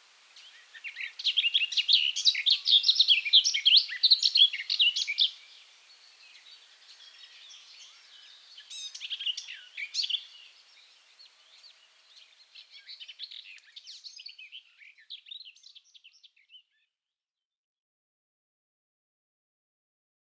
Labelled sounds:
Garden Warbler (Sylvia borin)
- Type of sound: song